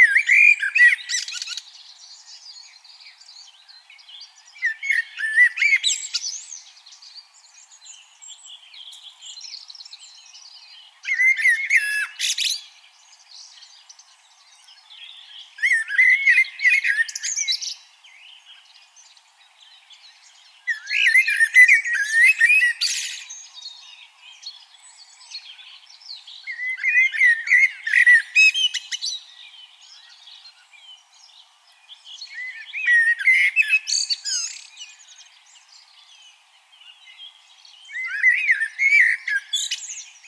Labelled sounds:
Common Blackbird (Turdus merula)
- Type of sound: song